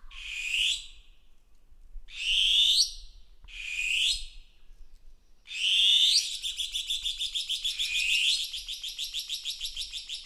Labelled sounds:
Pacific Long-tailed Cuckoo (Urodynamis taitensis)
- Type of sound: call